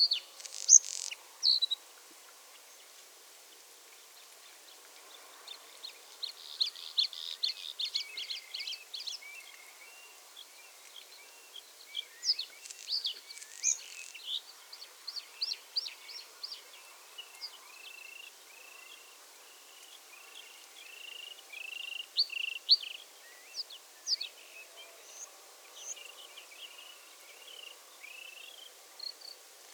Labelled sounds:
Bluethroat (Luscinia svecica)
- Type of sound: song